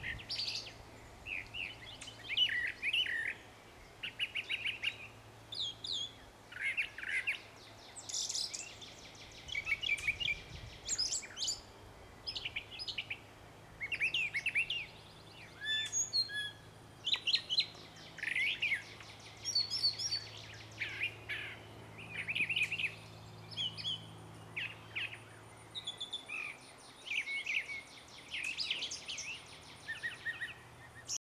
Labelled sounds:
Brown Thrasher (Toxostoma rufum)
- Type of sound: song
- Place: Hephzibah, Richmond, Georgia, United States
- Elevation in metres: 120
- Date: 2012-03-08 11:48